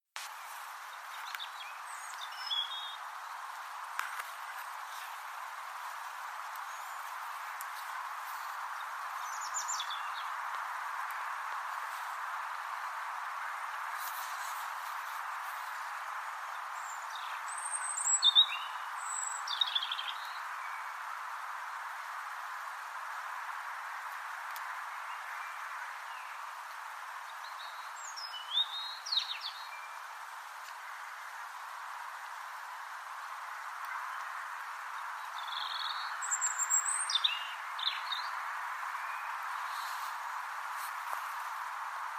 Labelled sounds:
European Robin (Erithacus rubecula)
- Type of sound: song
- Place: Mittelsachsen (near Freiberg), Chemnitz, Sachsen, Germany
- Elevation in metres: 460
- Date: 2020-03-24 17:00
- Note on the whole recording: The song was heard from a young forest plantation in the municipal woods of Freiberg, Saxony